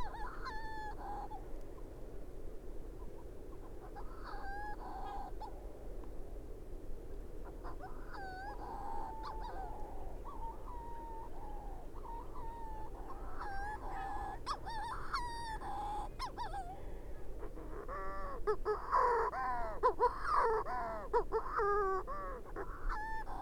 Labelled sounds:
Manx Shearwater (Puffinus puffinus)